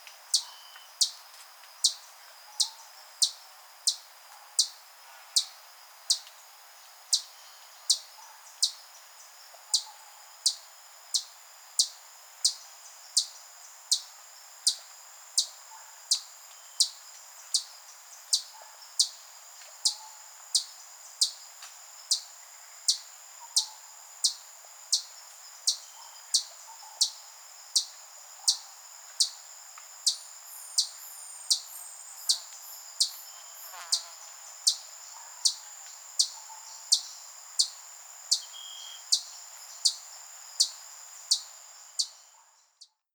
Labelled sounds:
Sparkling Violetear (Colibri coruscans)
- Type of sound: song
- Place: Napo: V.Sumaco: 1 km S "Wild Sumaco Lodge", Ecuador
- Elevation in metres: 1500
- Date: 2017-10-11 10:30